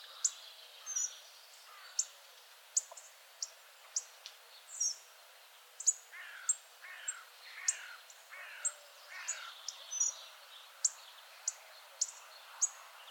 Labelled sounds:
Hawfinch (Coccothraustes coccothraustes)
- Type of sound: song
- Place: Kudowa-Zdrój, Powiat kłodzki, Dolnośląskie, Poland
- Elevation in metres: 380
- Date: 2020-03-05 06:30